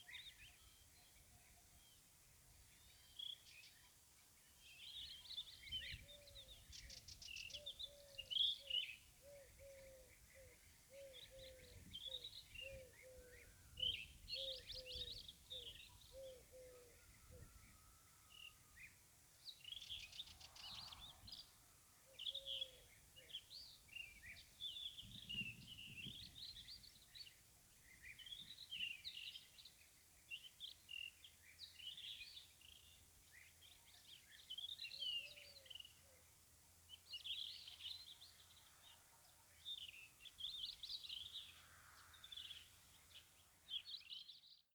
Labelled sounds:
Rufous-tailed Scrub Robin (Cercotrichas galactotes)
- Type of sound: song